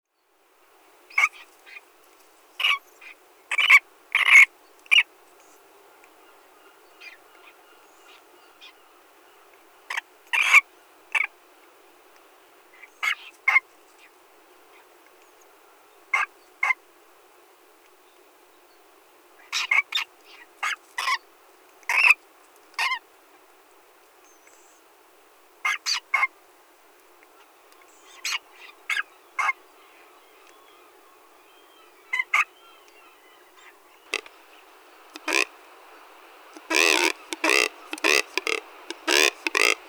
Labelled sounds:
European Shag (Gulosus aristotelis)
- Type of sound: alarm call, begging call
- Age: adult, juvenile
- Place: Runde, Norway
- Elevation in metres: 200
- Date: 1967-06-19 00:00
- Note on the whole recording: In the beginning begging juvenile and in the end alarm call adult